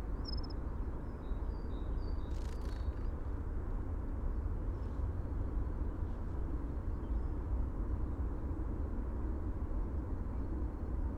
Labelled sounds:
Dunnock (Prunella modularis)